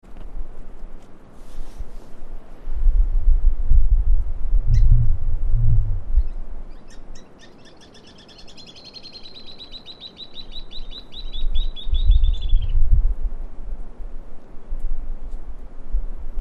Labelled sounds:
Line-cheeked Spinetail (Cranioleuca antisiensis)
- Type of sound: song
- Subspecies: baroni
- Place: Chinancocha, Llanganuco sector, P. N. Huascaran, Ancash, Peru
- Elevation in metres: 3800
- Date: 2013-06-22 7:30